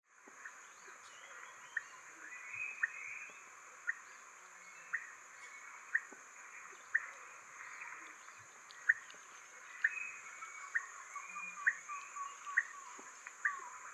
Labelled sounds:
Speckled Tinkerbird (Pogoniulus scolopaceus)
- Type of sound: song
- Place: Kirimia, Semuliki National Park, Bundibugyo, Western Region, Uganda
- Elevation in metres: 700
- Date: 2015-03-07 09:16
- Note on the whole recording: Presumably same individual featured in XC282697; end of song missing. Habitat: primary evergreen forest